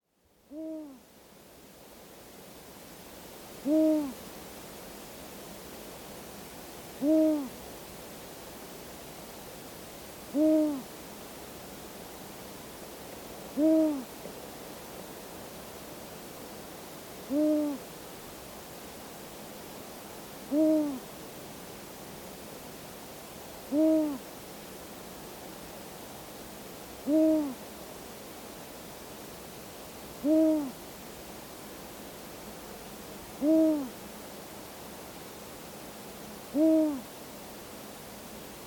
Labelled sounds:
Long-eared Owl (Asio otus)
- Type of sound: song
- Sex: male
- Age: adult
- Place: Great Britain (near Little Haywood), Staffordshire, England, United Kingdom
- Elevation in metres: 70
- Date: 2022-02-27 03:17
- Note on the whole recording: Recorded on audiomoth; 100hz filter applied